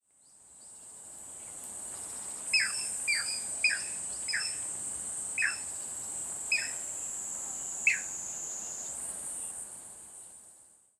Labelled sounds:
Striated Heron (Butorides striata)
- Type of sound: call, flight call
- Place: Haiwan Forest Park, Fengxian, Shanghai, China
- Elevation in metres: 0
- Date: 2023-08-26 14:28